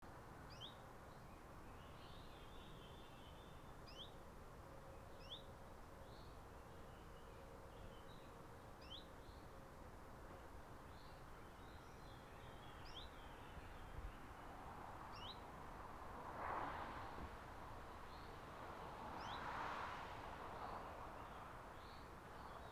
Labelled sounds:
Common Chiffchaff (Phylloscopus collybita)
- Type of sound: call
- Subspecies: collybita
- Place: Morlaas, Pyrénées-Atlantiques, Aquitaine-Limousin-Poitou-Charentes, France
- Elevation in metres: 340
- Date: 2015-07-26 13:00
- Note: huit call